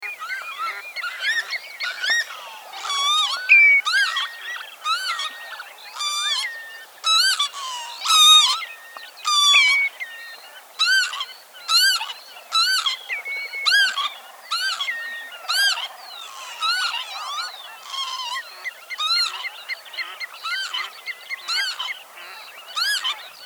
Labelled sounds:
Northern Lapwing (Vanellus vanellus)
- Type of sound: call
- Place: Baatsagaan Lake, Bayankhongor, Mongolia
- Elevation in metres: 1400
- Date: 2017-05-29 06:51